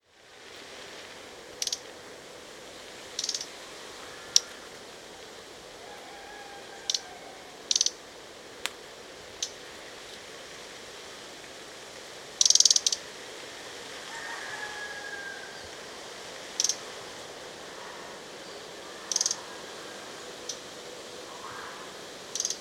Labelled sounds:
Red-breasted Flycatcher (Ficedula parva)
- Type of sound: call, rattle + huit
- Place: Жантеке (Коргалжынский р-н), Qorğaljın awdanı, Aqmola oblısı, Kazakhstan
- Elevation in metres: 340
- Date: 2018-09-10 10:00